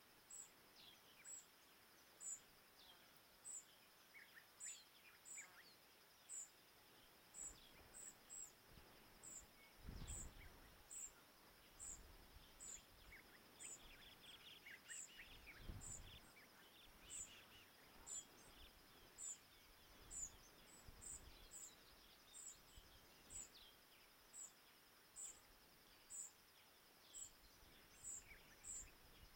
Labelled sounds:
African Grey Flycatcher (Melaenornis microrhynchus)
- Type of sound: begging call, call
- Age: juvenile
- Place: Kajiado County, Kenya
- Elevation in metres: 1500
- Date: 2017-12-24 18:30